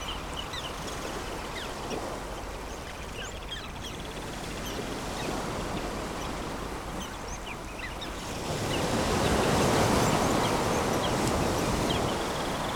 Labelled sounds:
Ruddy Turnstone (Arenaria interpres)
- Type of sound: call